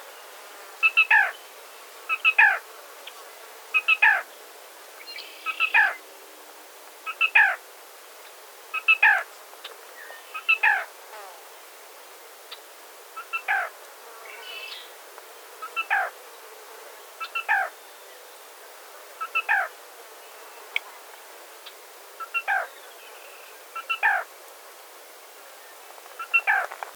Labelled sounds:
Black Rail (Laterallus jamaicensis)
- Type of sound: song